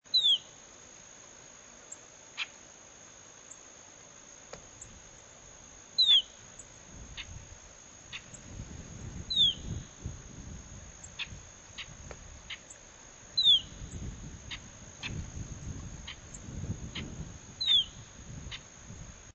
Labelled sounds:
Greyish Baywing (Agelaioides badius)
- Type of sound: call
- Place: Uruguay Estación Ortiz, Lavalleja, Uruguay
- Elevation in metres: 00